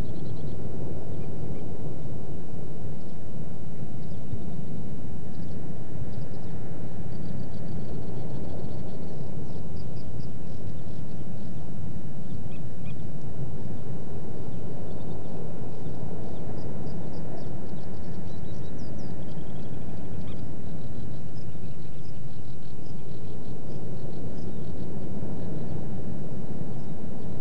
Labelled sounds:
Common Moorhen (Gallinula chloropus)
- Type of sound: nocturnal flight call